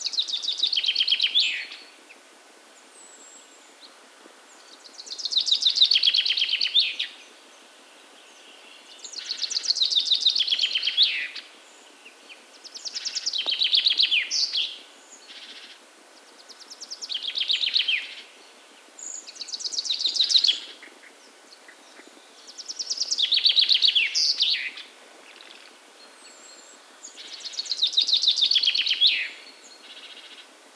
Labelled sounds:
Common Chaffinch (Fringilla coelebs)